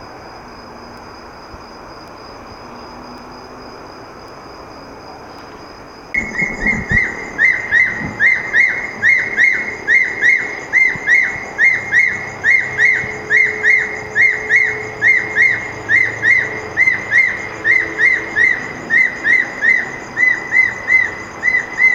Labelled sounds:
Spotted Thick-knee (Burhinus capensis)
- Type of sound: call